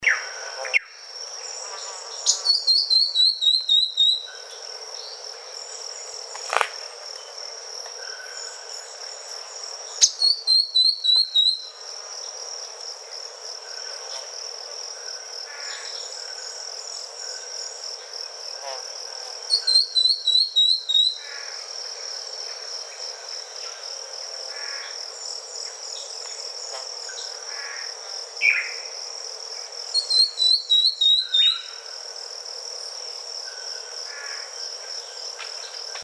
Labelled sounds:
Dusky Leaftosser (Sclerurus obscurior)
- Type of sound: song
- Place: Folha Seca, Ubatuba, São Paulo, Brazil
- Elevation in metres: 120
- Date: 2012-01-06 09:30